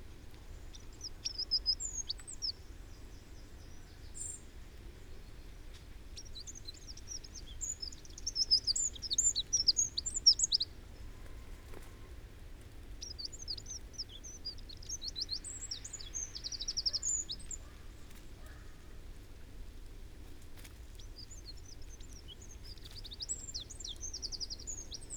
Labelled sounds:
Eurasian Wren (Troglodytes troglodytes)
- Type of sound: song